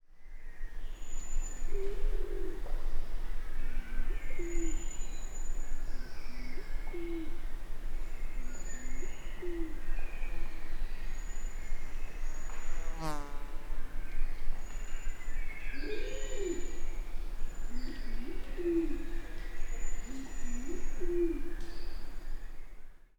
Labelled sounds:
Laurel Pigeon (Columba junoniae)
- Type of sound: song
- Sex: male
- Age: adult
- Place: Cubo la Galga B (near Llano Molino), Santa Cruz de Tenerife, Canarias, Spain
- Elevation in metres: 340
- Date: 2022-04-20 15:00
- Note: Pigeons singing in the ravines of laurel forest